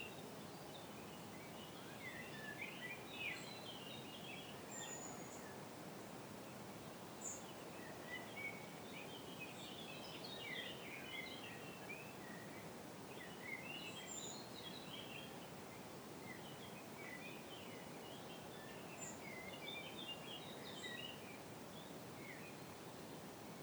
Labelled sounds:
Spotted Flycatcher (Muscicapa striata)